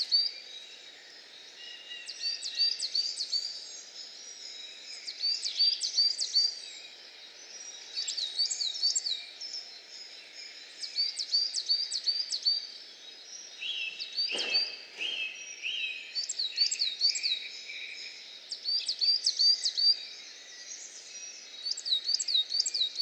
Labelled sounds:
Coal Tit (Periparus ater)